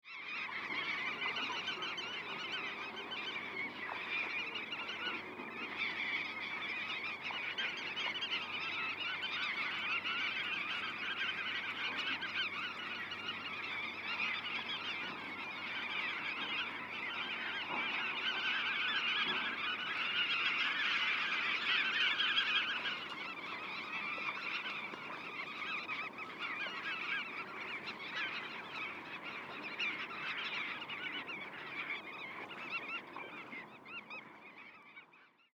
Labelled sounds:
Bar-tailed Godwit (Limosa lapponica)
- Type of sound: call
- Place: Bandar Abbas beach, Hormozgan Province, Iran
- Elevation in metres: 10
- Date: 2017-04-09 16:26
- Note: Call from a big flock in flight